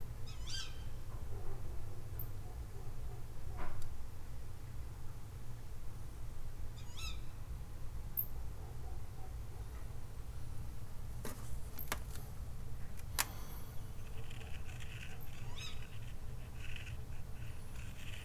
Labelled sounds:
Tawny Owl (Strix aluco)
- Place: Arrondissement de Carpentras (near Monteux), Vaucluse, Provence-Alpes-Côte d'Azur, France
- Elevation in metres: 50
- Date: 2023-08-20 04:00